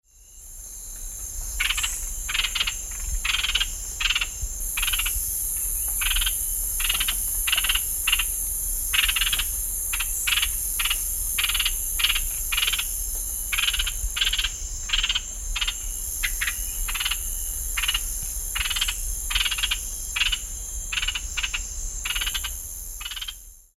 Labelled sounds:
White-breasted Wood Wren (Henicorhina leucosticta)
- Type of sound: scold
- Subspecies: inornata
- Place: Esmeraldas: Playa de Oro, foothill zone ca. 7 km E of village, Río Santiago, Ecuador
- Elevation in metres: 330
- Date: 1999-10-22